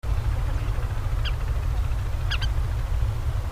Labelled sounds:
Collared Pratincole (Glareola pratincola)
- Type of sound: call
- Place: sidi moussa-oualidia, el jadida, marruecos, Morocco
- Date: 2017-06-20
- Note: Grabada en un mosaico de cultivo tradicional donde se alternan alfalfa y cereal con algunos tipos de verduras y con lindes de cañas y ricino separando los terrenos